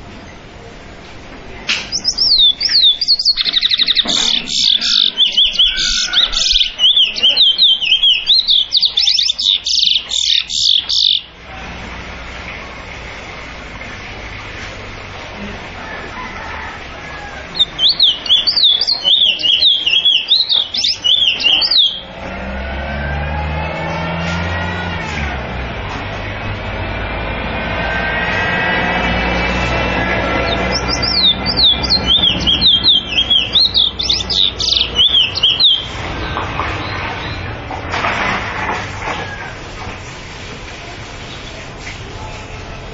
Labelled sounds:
Chestnut-bellied Seed Finch (Sporophila angolensis)
- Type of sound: song